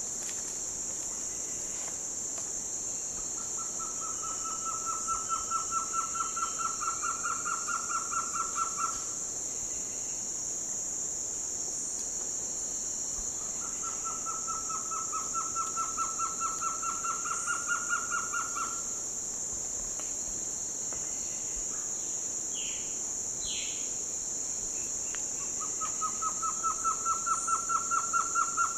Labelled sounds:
Blue-crowned Trogon (Trogon curucui)
- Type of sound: song